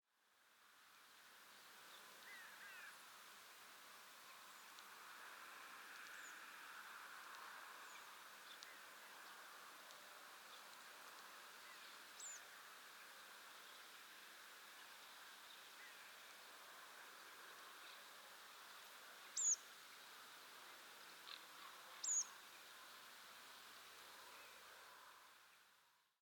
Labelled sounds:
Red-throated Pipit (Anthus cervinus)
- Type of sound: call, flight call
- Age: juvenile
- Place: Sorunda kyrka (near Torp), Nynäshamn Municipality, Stockholm County, Sweden
- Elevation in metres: 30
- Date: 2022-09-10 06:30
- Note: Actively migrating bird, seen well overhead